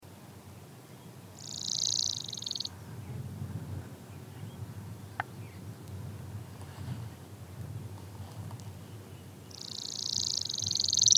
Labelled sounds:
Brewer's Sparrow (Spizella breweri)
- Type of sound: song
- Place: Lake City cutoff Rd (CR 25), Gunnison County, Colorado, United States
- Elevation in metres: 2600
- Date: 2016-06-30 13:10
- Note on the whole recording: Natural trilly song from bird in sagebrush and rabbitbush. Signal amplified several dB, and silence gap spans about 30 seconds